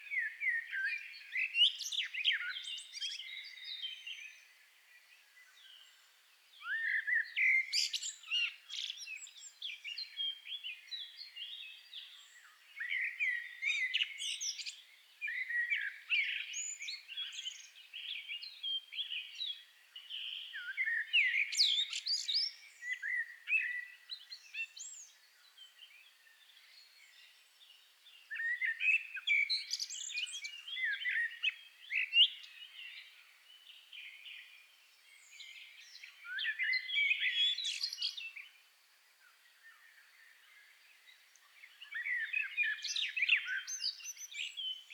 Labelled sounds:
Common Blackbird (Turdus merula)
- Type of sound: song